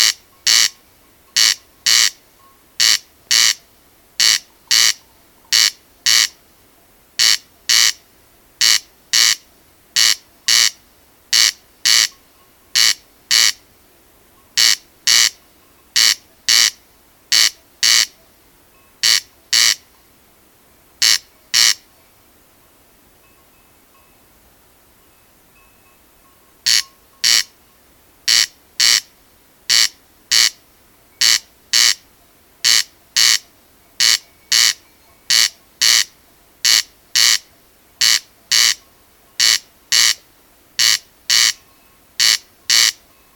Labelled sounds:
Corn Crake (Crex crex)
- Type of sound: song